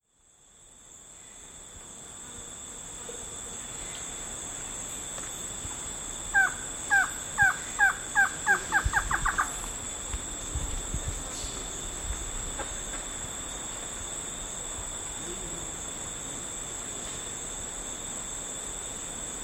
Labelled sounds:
Northern Slaty Antshrike (Thamnophilus punctatus)
- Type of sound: song
- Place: Rio Grande forest reserve, Bolívar, Venezuela
- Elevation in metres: 160
- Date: 2015-02-06 00:00